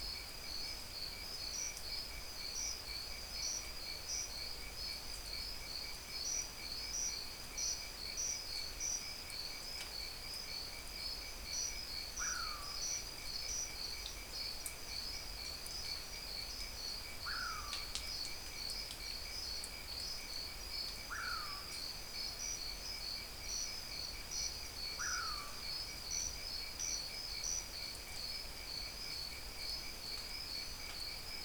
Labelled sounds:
Ocellated Poorwill (Nyctiphrynus ocellatus)
- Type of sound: song